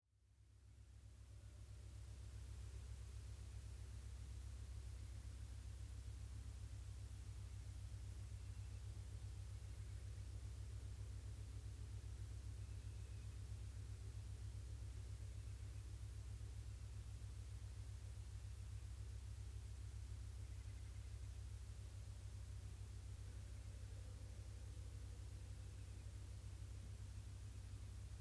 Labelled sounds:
Eurasian Whimbrel (Numenius phaeopus)
- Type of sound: nocturnal flight call
- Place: Rùm, Highland Council, Scotland, United Kingdom
- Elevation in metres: 10
- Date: 2023-05-06 22:38